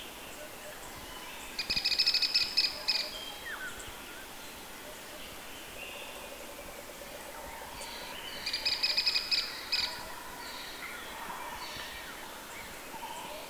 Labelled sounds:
Grey-capped Pygmy Woodpecker (Yungipicus canicapillus)
- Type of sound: call
- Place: Mae Ping National Park (Thung Kik), Li District, Lamphun, Thailand
- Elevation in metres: 550
- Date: 2014-03-09 07:15
- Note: Two birds in big tree in tall, recently burned deciduous forest along Thung Kik Road